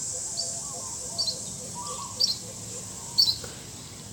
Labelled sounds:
Crimson Finch (Neochmia phaeton)
- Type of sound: flight call
- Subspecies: phaeton
- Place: Muirhead, City of Darwin, Northern Territory, Australia
- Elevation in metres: 20
- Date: 2022-01-07 07:47